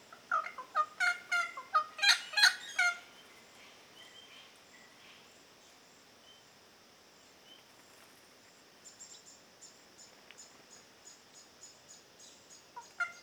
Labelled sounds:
Little Wattlebird (Anthochaera chrysoptera)